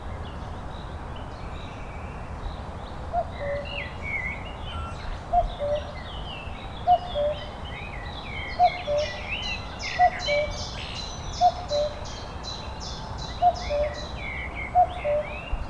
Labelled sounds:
Common Cuckoo (Cuculus canorus)
- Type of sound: song
- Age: adult
- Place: Toruń, Toruń, kujawsko-pomorskie, Poland
- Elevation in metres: 40
- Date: 2018-05-01 06:25
- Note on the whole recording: Singing from the trees above me. He appears to sing less when the church bells sound but this is probably just chance. No filtering. Olympus LS12 and Sennheiser ME66